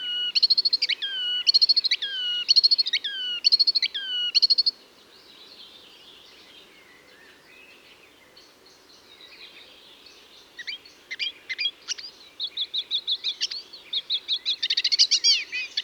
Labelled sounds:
Icterine Warbler (Hippolais icterina)
- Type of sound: song